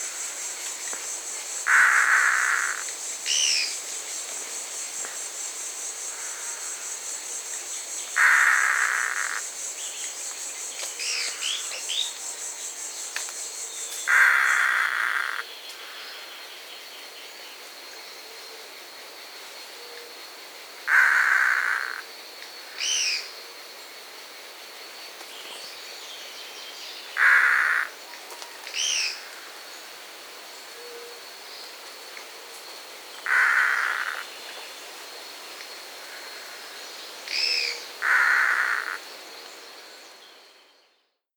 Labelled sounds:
Barred Antshrike (Thamnophilus doliatus)
- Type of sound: call
- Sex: male
- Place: Mana Dulce, Cundinamarca, Colombia
- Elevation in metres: 380
- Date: 2020-03-20 10:00